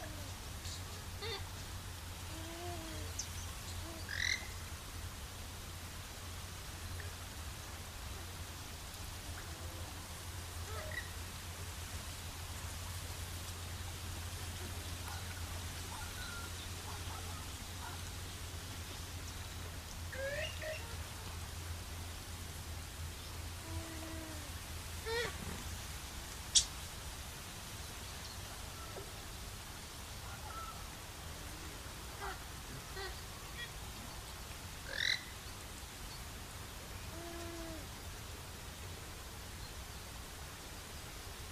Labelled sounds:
Western Swamphen (Porphyrio porphyrio)
- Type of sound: call